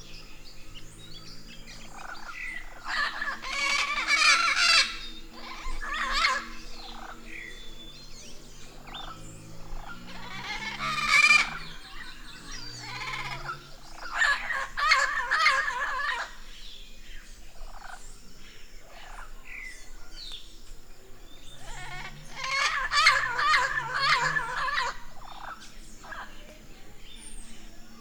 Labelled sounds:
Yellow-crowned Amazon (Amazona ochrocephala)
- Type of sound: song